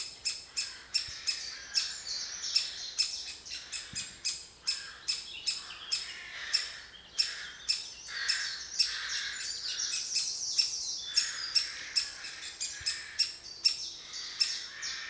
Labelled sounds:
Great Spotted Woodpecker (Dendrocopos major)